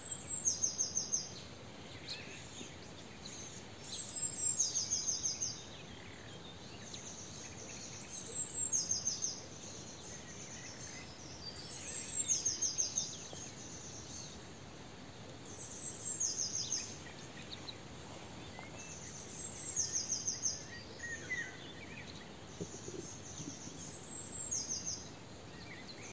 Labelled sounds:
Eurasian Blue Tit (Cyanistes caeruleus)
- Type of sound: call